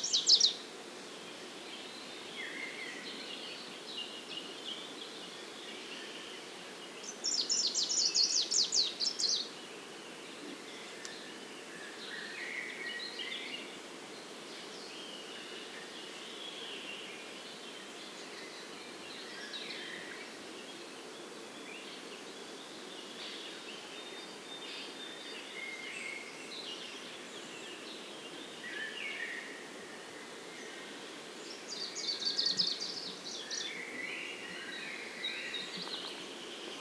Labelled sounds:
Greenish Warbler (Phylloscopus trochiloides)
- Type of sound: song